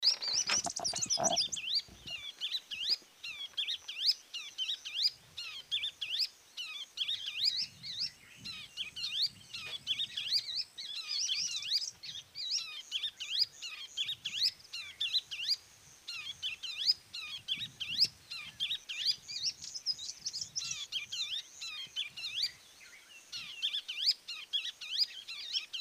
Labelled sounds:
Copper Sunbird (Cinnyris cupreus)
- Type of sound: call, song
- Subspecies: cupreus
- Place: Katara Lodge, Kichwamba Escarpment, South of Queen Elizabeth NP, Ankole District, Uganda
- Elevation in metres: 1250
- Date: 2010-06-25 20:14
- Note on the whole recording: adult man, same bird as 64938+64939xc